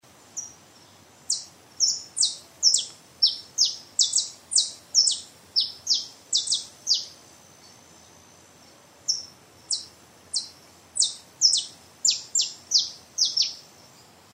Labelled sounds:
Saffron Finch (Sicalis flaveola)
- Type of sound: song
- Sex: male
- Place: Córrego Bebedouro, Patrocínio, Minas Gerais state, Brazil
- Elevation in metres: 1000
- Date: 2011-03-08 09:30